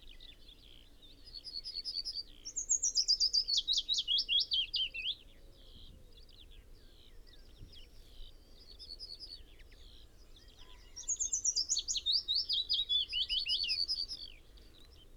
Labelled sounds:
Willow Warbler (Phylloscopus trochilus)
- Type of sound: song